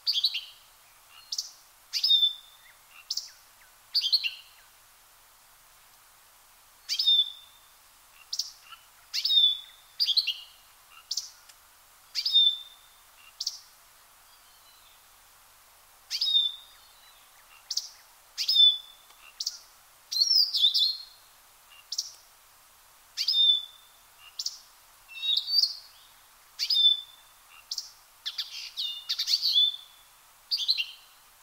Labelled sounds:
Blyth's Reed Warbler (Acrocephalus dumetorum)